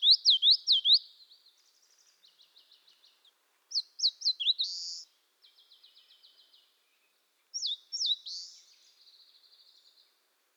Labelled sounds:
Eastern Crowned Warbler (Phylloscopus coronatus)
- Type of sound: song